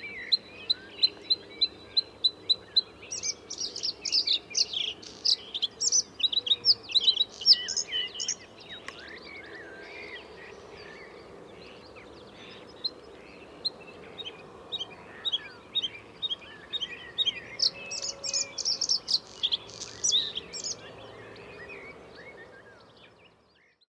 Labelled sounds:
Bluethroat (Luscinia svecica)
- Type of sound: song